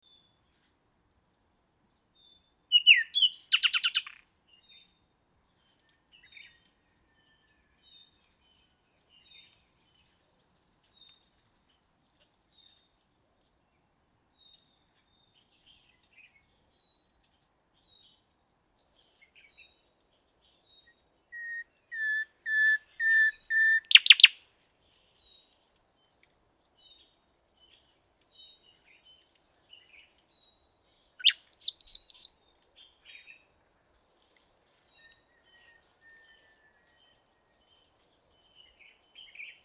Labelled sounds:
Common Nightingale (Luscinia megarhynchos)
- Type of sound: song
- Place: Awash National Park, Ethiopia
- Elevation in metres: 1000
- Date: 2014-12-24 06:40
- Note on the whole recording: a few songs from the same bird as in XC277727, in response to playback of that cut